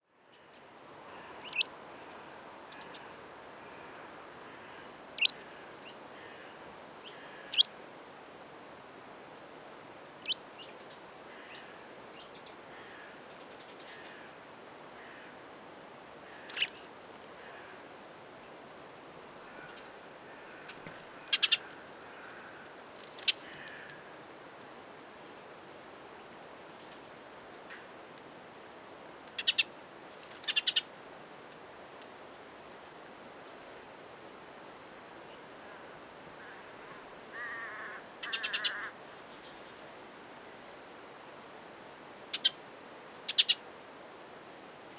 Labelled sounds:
Eurasian Tree Sparrow (Passer montanus)
- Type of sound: call
- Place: Kallaste, Tartu maakond, Estonia
- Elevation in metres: 40
- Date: 2023-11-05 09:00